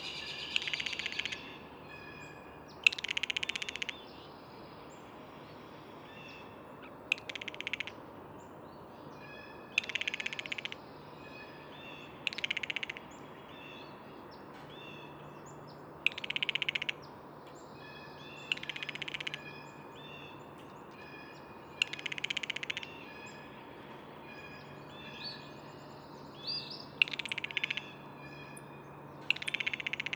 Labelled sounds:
Blue Jay (Cyanocitta cristata)
- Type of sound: call